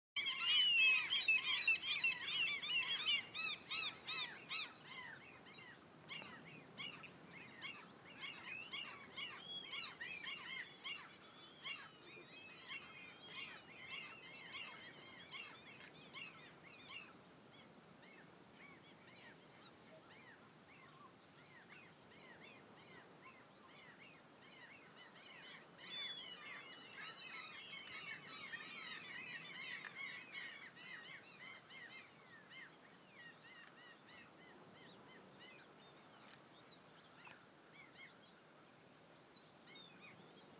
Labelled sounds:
Common Gull (Larus canus)
- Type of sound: call
- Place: Pier (near Virkie), Shetland Islands, Scotland, United Kingdom
- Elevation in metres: 0
- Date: 2019-03-01 09:05
- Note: Unmodified recording of birds calling at colony; includes some long calls